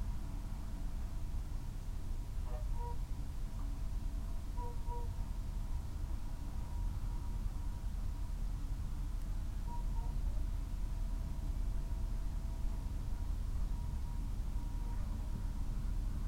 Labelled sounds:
Whooper Swan (Cygnus cygnus)